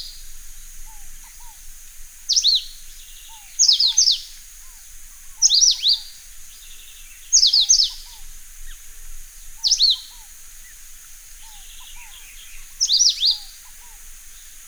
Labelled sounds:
Coal-crested Finch (Charitospiza eucosma)
- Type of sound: canto